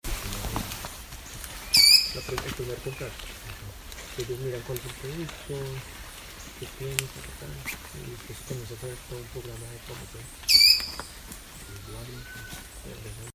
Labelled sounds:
Brown-banded Antpitta (Grallaria milleri)
- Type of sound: call
- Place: Reserva Rio Blanco, Aguas de Manizales, Manizales, Colombia
- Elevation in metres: 2600
- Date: 2016-10-25 10:30
- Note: Within dense underbrush about 25ft from the trail. Amplified with Audacity